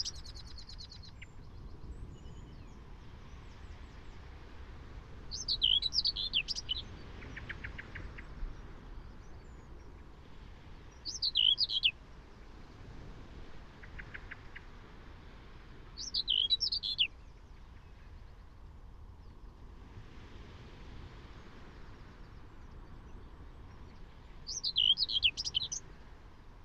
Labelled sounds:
Common Whitethroat (Curruca communis)